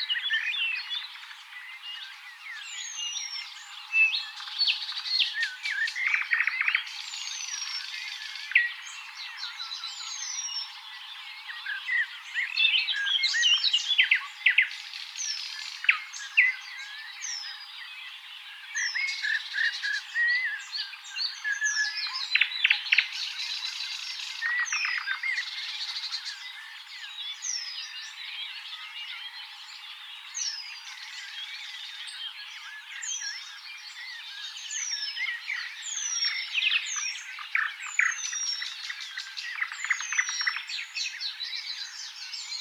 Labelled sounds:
Eurasian Penduline Tit (Remiz pendulinus)
- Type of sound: call